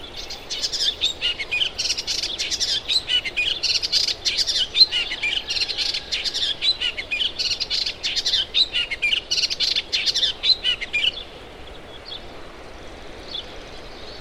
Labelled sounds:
Eastern Olivaceous Warbler (Iduna pallida)
- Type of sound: song